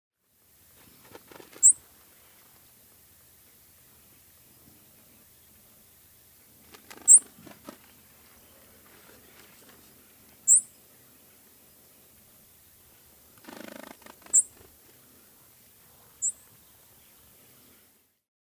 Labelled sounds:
White-crowned Sparrow (Zonotrichia leucophrys)
- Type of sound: flight call
- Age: adult
- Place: La Gloria Rd, San Benito County, California, United States
- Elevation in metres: 500
- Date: 2022-04-01 08:20